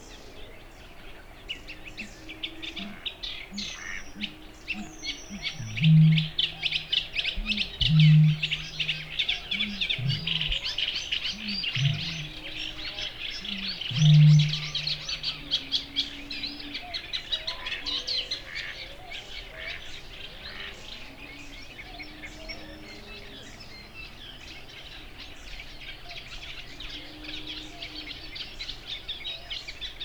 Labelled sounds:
Eurasian Bittern (Botaurus stellaris)
- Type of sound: song
- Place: Westhay Moor, Somerset, England, United Kingdom
- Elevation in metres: 10
- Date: 2020-05-14 20:48
- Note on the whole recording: Bittern singing from a reedbed. During these 11 minutes, there are four bouts of singing - they are deep, around 150 Hz so it sounds best through headphones or good speakers. At the beginning of each song bout you can hear six slightly higher notes which are from the Bittern inhaling lots of air ready to boom. Recorded with an Olympus LS-12 and Sennheiser ME66 handheld. Edited below 150 Hz in a few places to remove some handling bumps, but only where the Bittern is not vocalising